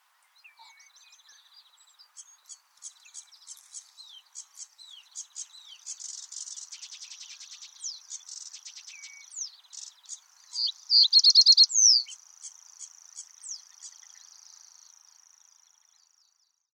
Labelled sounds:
Common Reed Bunting (Emberiza schoeniclus)
- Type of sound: song